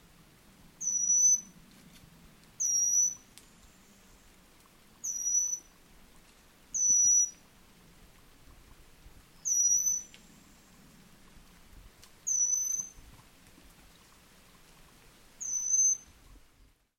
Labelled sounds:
White-crowned Forktail (Enicurus leschenaulti)
- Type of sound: call